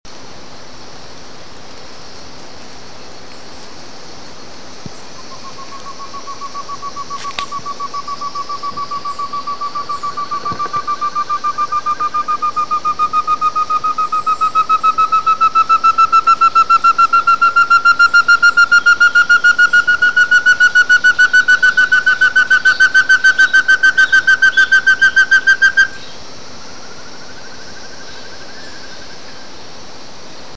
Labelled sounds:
Cryptic Antthrush (Chamaeza meruloides)
- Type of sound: song
- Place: Brazil Itatiaia National Park, Brazil
- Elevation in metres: 1130